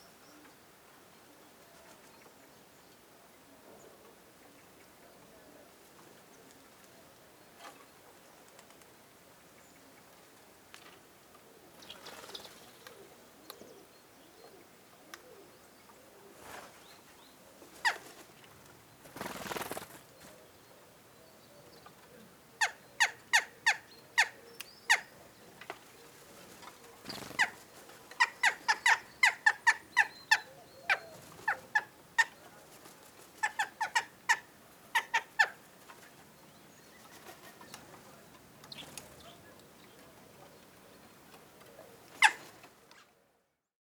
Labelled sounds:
Western Jackdaw (Coloeus monedula)
- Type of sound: call